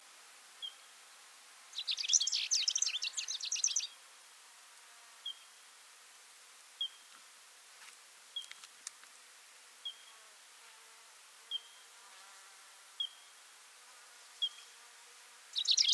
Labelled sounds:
Rufous-crowned Sparrow (Aimophila ruficeps)
- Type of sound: song
- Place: Harquahala Mountain, Arizona, United States
- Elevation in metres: 1300
- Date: 2014-03-22 11:30
- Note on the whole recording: Playback used was briefly playing a recording of one song and a series of calls, after which this bird called a few times then began singing and moved somewhat closer. It continued singing for a long period, from a single area, where I recorded it. This was a north/northwest/west facing slope (as the bird moved along the edge of the bowl) of a steep brushy hillside on the edge of a bowl at the top of a wash on the steep mountainside. Dominant plants were small, brushy manzanita and (whitethorn?) acacia. I suspected there may have been a nest in the immediate area, but I didn't stay around long enough to find out as I was disturbing a Phainopepla nest. Continuous background call is a Rock Squirrel (Otospermophilus variegatus)